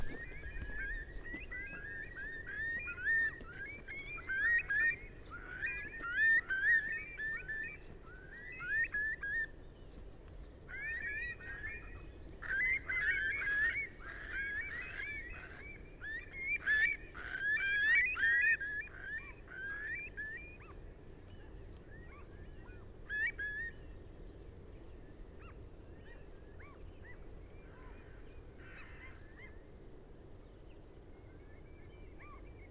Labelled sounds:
Eurasian Curlew (Numenius arquata)
- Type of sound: alarm call, call, flight call
- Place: Dervaig, Argyll and Bute, Scotland, United Kingdom
- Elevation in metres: 0
- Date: 2015-04-16 06:09
- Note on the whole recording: Curlew calls soundscape ... not filtered ... parabolic ... background noise